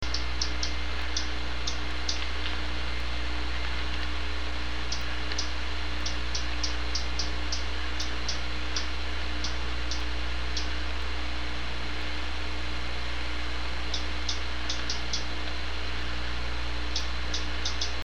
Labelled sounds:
Common Tody-Flycatcher (Todirostrum cinereum)
- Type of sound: short trill
- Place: Praia do Gamela, Sirinhaém, Pernambuco, Brazil
- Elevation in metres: 0
- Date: 2003-07-06 9:30